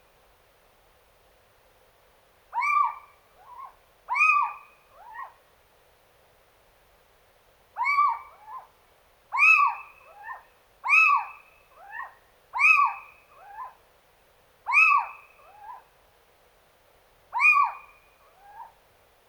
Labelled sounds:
Little Owl (Athene noctua)
- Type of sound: song